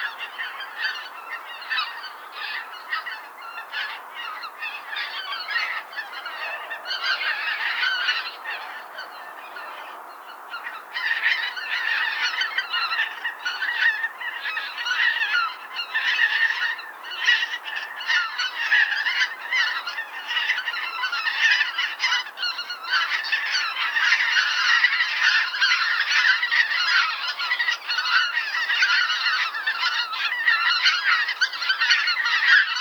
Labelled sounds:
Greater White-fronted Goose (Anser albifrons)
- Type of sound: flight call